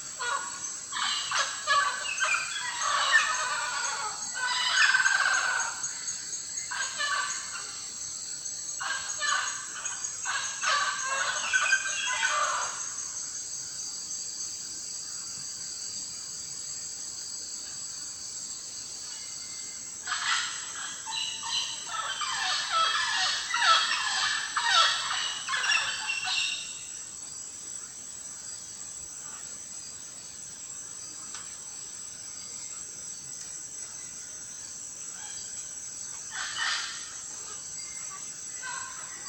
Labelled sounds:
Southern Mealy Amazon (Amazona farinosa)
- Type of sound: song